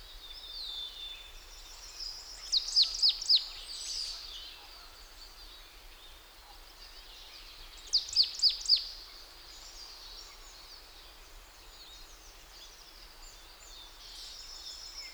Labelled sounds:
Marsh Tit (Poecile palustris)
- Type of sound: song